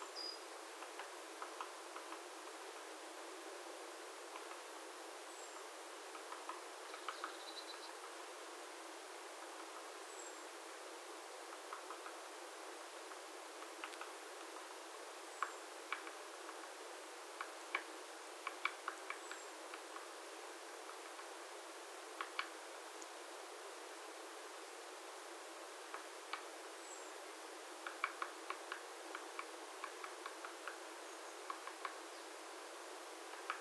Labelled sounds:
Great Spotted Woodpecker (Dendrocopos major)